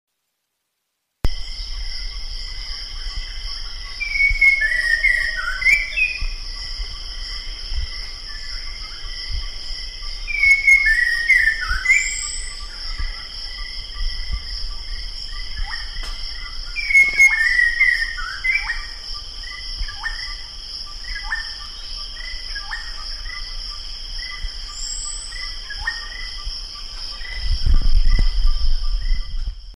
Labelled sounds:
Crossley's Ground Thrush (Geokichla crossleyi)
- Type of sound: song
- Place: mount kupé, max's trail, Cameroon
- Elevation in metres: 1400
- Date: 2009-03-12
- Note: different individual from XC82978